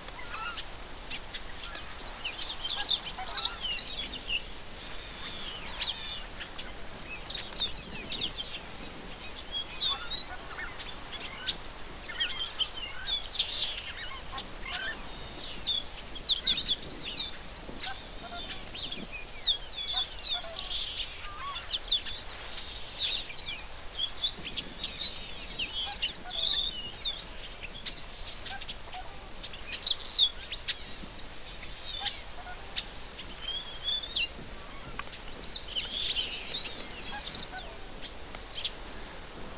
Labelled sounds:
Yellow-winged Blackbird (Agelasticus thilius)